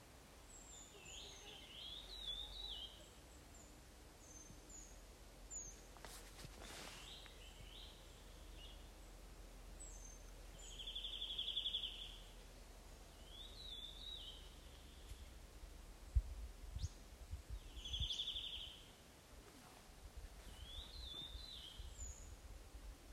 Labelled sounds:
Bar-throated Minla (Actinodura strigula)
- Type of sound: song
- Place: Zixi Mountain Scenic Spot, Chuxiong, Yunnan, China
- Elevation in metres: 2300
- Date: 2022-04-04 12:14